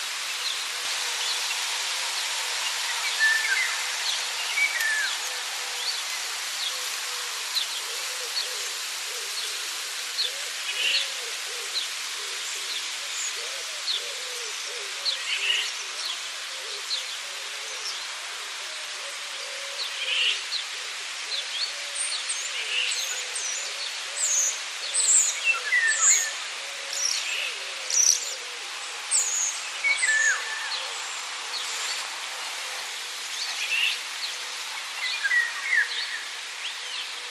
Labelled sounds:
Eurasian Golden Oriole (Oriolus oriolus)
- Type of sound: song